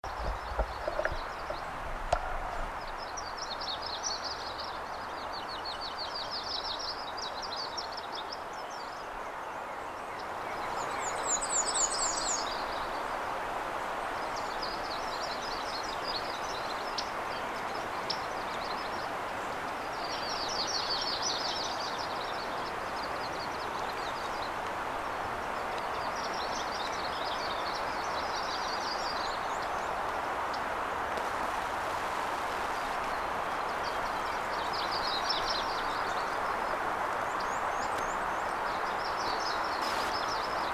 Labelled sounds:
Myrtle Warbler (Setophaga coronata)
- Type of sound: song
- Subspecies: coronata
- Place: 535 River Road, Willington, Tolland County, Connecticut, United States
- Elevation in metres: 120
- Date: 2017-04-30 08:30
- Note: Flock of 8-10 birds foraging in hemlocks beside Willimantic River